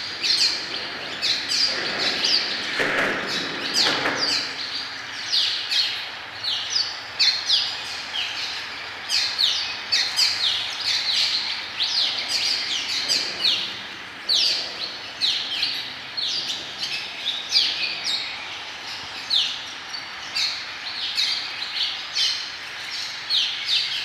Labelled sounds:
Cave Swallow (Petrochelidon fulva)